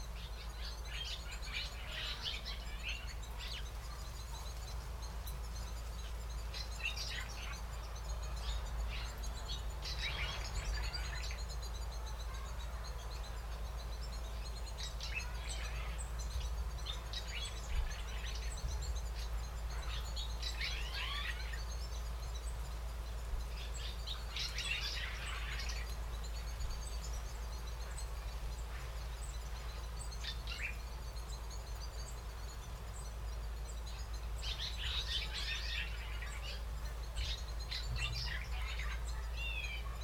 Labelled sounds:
Red-rumped Swallow (Cecropis daurica)